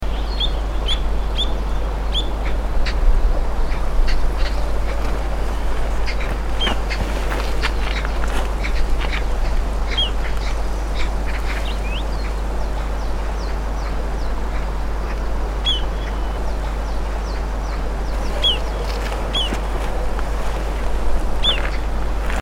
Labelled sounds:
Long-billed Plover (Charadrius placidus)
- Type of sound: call
- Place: Foping town, Shaanxi, China
- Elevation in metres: 1000
- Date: 2012-05-24 15:30
- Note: [Altitude a complete guess] Birds along the river near Foping town